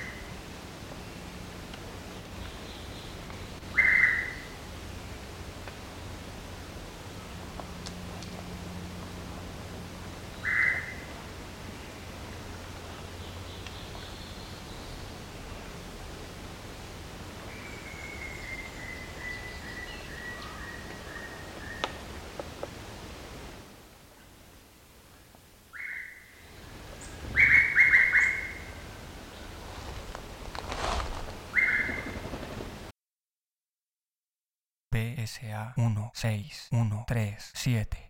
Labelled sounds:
Schwartz's Antthrush (Chamaeza turdina)
- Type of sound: call